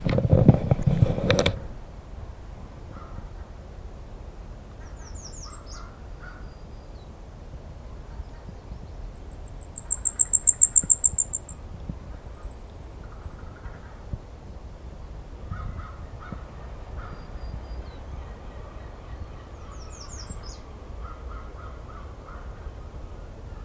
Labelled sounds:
Blackpoll Warbler (Setophaga striata)
- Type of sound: song
- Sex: male
- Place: Bon Portage Island (near Shag Harbour), Shelburne County, Nova Scotia, Canada
- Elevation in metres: 0
- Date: 2016-05-20 15:30
- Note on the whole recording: Recorded on Bon Portage Island - specific location unknown